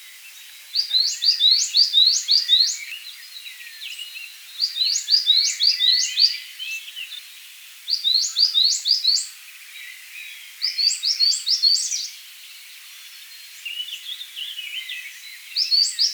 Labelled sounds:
Coal Tit (Periparus ater)
- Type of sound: song
- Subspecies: michalowskii
- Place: Ananuri, Mtskheta-Mtianeti, Georgia
- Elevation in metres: 900
- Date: 2019-06-01 06:00
- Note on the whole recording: song, pauses between strophes edited to cut out interfering song of Green Warbler